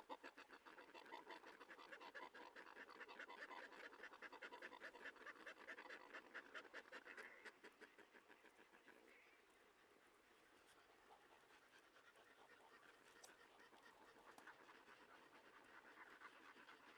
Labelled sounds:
Antarctic Petrel (Thalassoica antarctica)